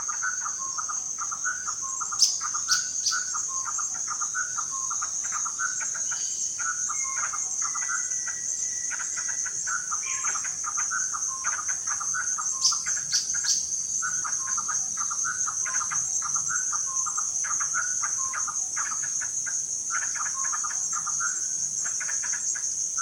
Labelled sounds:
Song Wren (Cyphorhinus phaeocephalus)